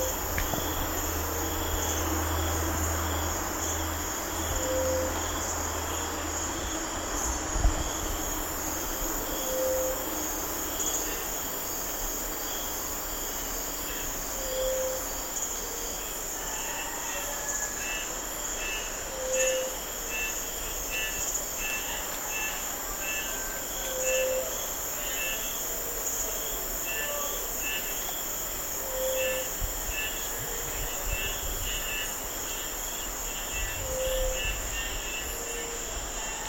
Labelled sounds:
Grey-fronted Dove (Leptotila rufaxilla)
- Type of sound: song